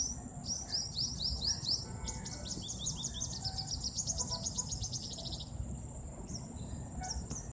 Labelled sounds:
Purple Sunbird (Cinnyris asiaticus)
- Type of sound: song
- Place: Thailavaram, Kanchipuram, Tamil Nadu, India
- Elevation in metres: 50
- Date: 2017-09-20 18:00
- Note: A male in eclipse plumage was singing from a power line